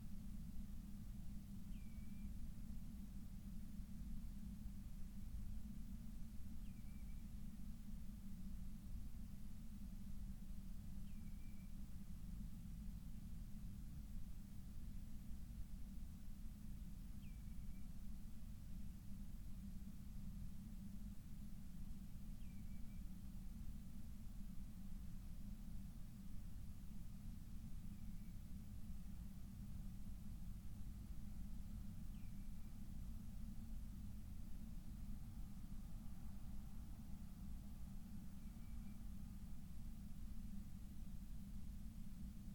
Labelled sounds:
Common Redshank (Tringa totanus)
- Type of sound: nocturnal flight call